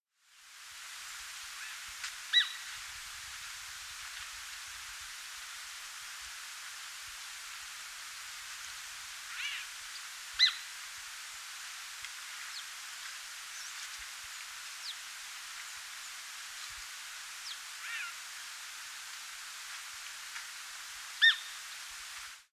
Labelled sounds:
White-browed Chat-Tyrant (Ochthoeca leucophrys)
- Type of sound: call
- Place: Santa Eulalia Valley, Lima, Peru
- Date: 2008-08-10 06:20
- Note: ID certainty 100%. (Archiv. tape 539 side A track 119 seq. A)